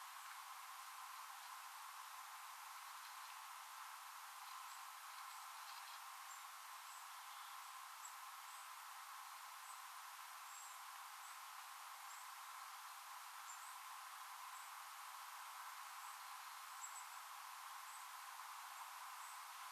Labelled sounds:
Eurasian Blue Tit (Cyanistes caeruleus)
- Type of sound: alarm